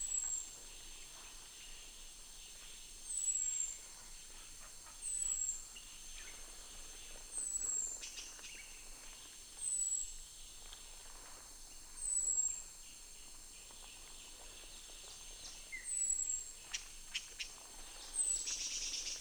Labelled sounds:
Yellow-eyed Black Flycatcher (Melaenornis ardesiacus)